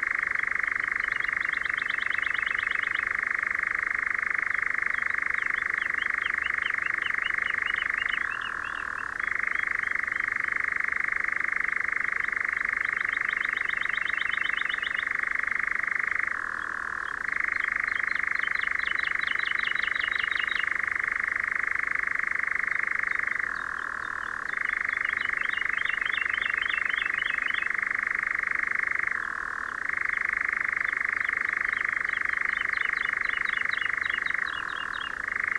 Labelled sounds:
European Nightjar (Caprimulgus europaeus)
- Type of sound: song